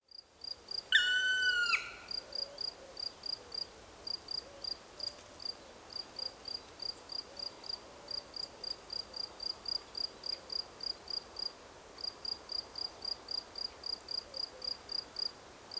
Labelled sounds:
Black Woodpecker (Dryocopus martius)
- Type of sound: call, flight call
- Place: Milhars, Tarn, Occitanie, France
- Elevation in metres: 360
- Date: 2021-04-25 11:00
- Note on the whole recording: High-pass filtered (750Hz, 6dB). r4r + stereo clippy xlr em272